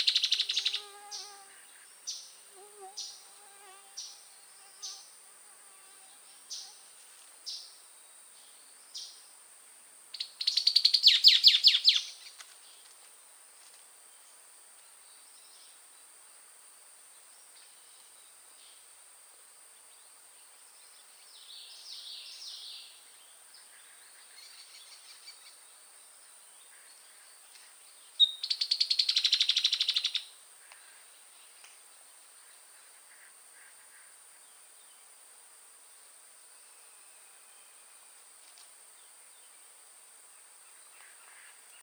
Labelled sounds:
Abert's Towhee (Melozone aberti)
- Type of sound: song